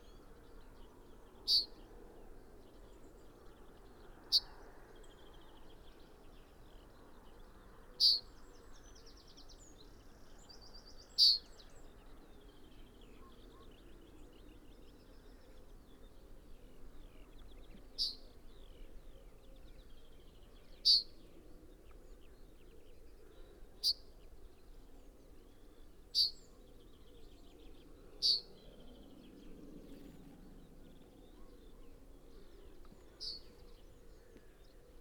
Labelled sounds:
Yellowhammer (Emberiza citrinella)
- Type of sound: call